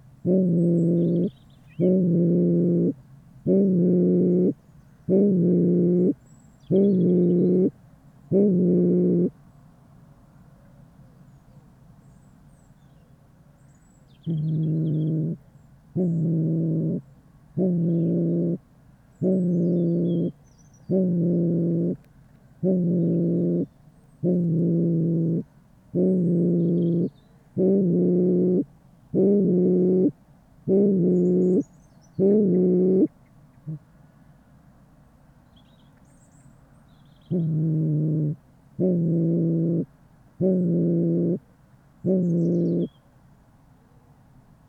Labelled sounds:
Stock Dove (Columba oenas)
- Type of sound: call